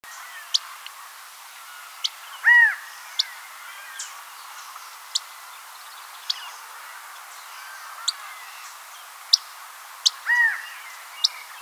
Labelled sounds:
American Grey Flycatcher (Empidonax wrightii)
- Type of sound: call
- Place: Mono Lake County Park, Mono County, California, United States
- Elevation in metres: 2000
- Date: 2015-05-20 10:05